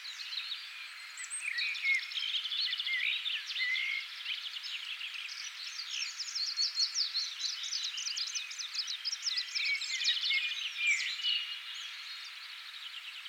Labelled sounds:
Greenish Warbler (Phylloscopus trochiloides)
- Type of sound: song